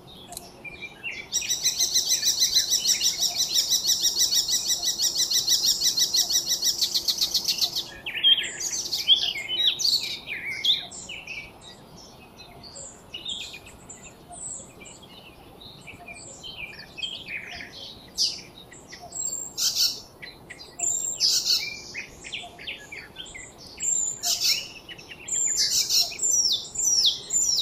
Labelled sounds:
Icterine Warbler (Hippolais icterina)
- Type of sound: song